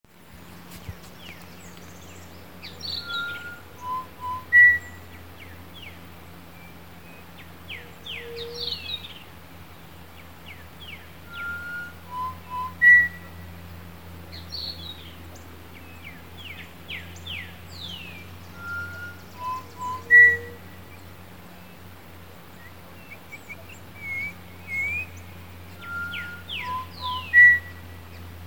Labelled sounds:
Niceforo's Wren (Thryophilus nicefori)
- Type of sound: song
- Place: Soata, Boyaca, Colombia
- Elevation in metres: 1900
- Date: 2017-09-09 06:54